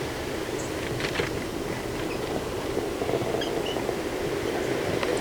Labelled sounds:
Little Bunting (Emberiza pusilla)
- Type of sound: wing beats
- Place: Ouessant, Finistère, Bretagne, France
- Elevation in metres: 10
- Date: 2017-11-01 13:00